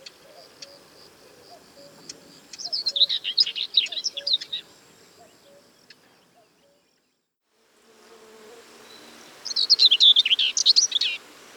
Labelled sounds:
Common Whitethroat (Curruca communis)
- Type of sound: song